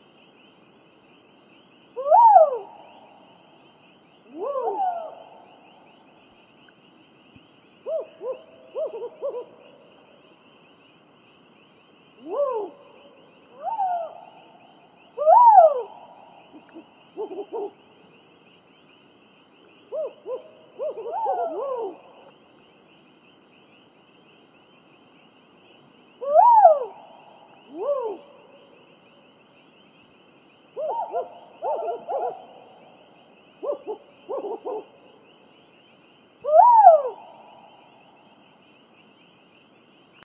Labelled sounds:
African Wood Owl (Strix woodfordii)